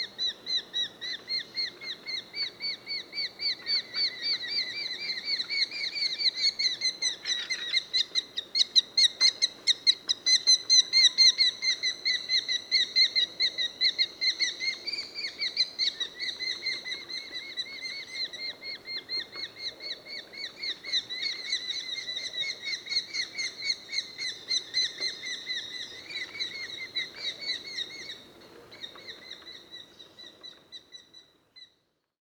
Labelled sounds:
Eurasian Hobby (Falco subbuteo)
- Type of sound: begging call